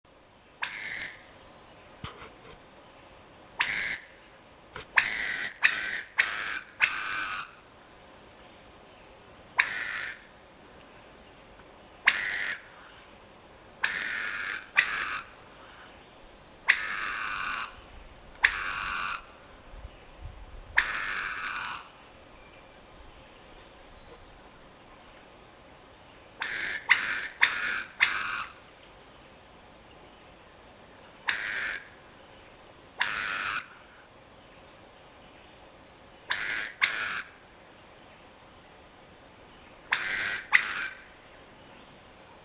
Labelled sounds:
Superb Lyrebird (Menura novaehollandiae)
- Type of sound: alarm call
- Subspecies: victoriae
- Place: Yarra Ranges National Park (near Warburton), Victoria, Australia
- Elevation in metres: 850
- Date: 2014-09-14 09:00
- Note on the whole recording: Saw Feral Cat on side of road whilst driving, as I tried to photograph, it retreated into undergrowth and then heard a very strange alarm-call. The Lyrebird was about one metre above the cat and at one point even broke briefly into typical-lyrebird song